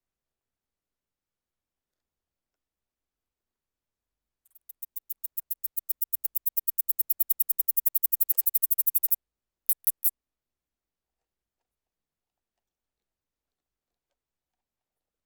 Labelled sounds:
Martinez's Saddle Bush-cricket (Platystolus martinezii)
- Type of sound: calling song
- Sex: male
- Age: adult
- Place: (Extremadura - Caceres); Minas de Miraflores, 2016-06-29 loc 2, Spain
- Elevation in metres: 420
- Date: 2016-07-09 02:53
- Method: studio recording
- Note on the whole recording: One track regularly too loud